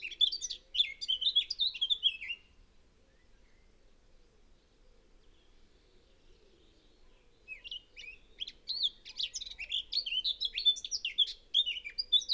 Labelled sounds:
Eurasian Blackcap (Sylvia atricapilla)
- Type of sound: song